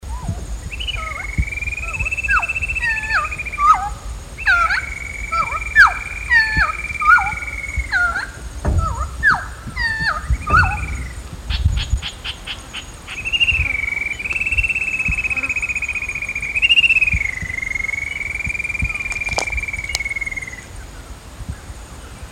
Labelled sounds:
Yellow-billed Kingfisher (Syma torotoro)
- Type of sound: song
- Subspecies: torotoro
- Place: below Varirata National Park, National Capital District, Papua New Guinea
- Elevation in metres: 600
- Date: 2007-01-02 14:45
- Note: Seen well. Ref.: NK (B 78-79, 81-83)